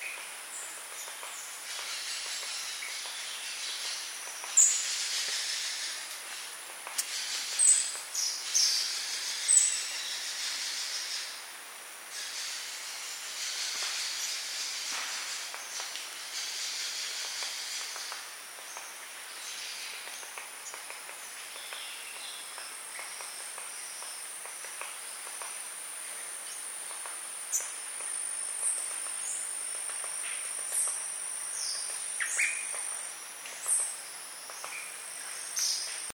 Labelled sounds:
Brownish Elaenia (Elaenia pelzelni)
- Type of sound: call